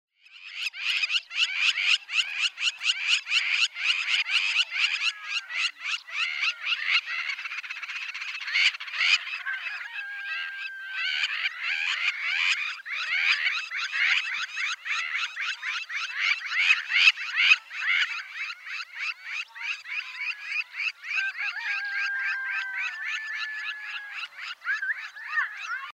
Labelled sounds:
Crowned Lapwing (Vanellus coronatus)
- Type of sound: call
- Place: Liben plain, Ethiopia
- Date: 2015-12-13 8:30